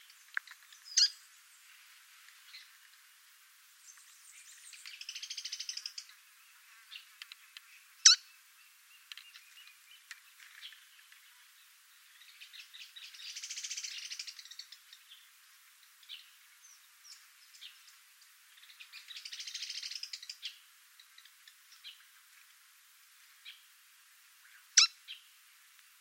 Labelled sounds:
Grey-and-white Tyrannulet (Pseudelaenia leucospodia)
- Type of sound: call
- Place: Bosques del Pómac, Ferreñafe, Lambayeque, Peru
- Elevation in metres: 70
- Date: 2015-07-06 15:00